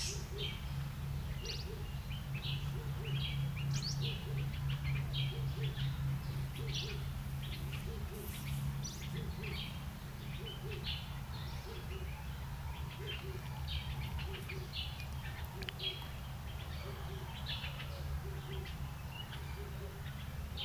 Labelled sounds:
Red-eyed Dove (Streptopelia semitorquata)
- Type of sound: call